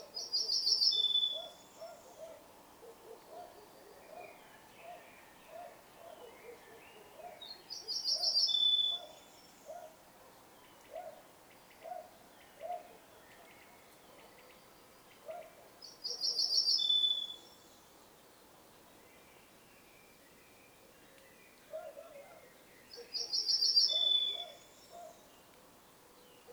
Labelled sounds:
Ortolan Bunting (Emberiza hortulana)
- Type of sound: song